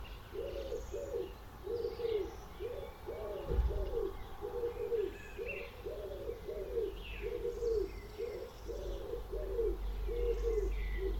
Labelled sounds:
Common Wood Pigeon (Columba palumbus)
- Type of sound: song
- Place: Region Hannover (near Uetze), Niedersachsen, Germany
- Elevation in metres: 60
- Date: 2021-03-17 07:38
- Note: Morning chorus at home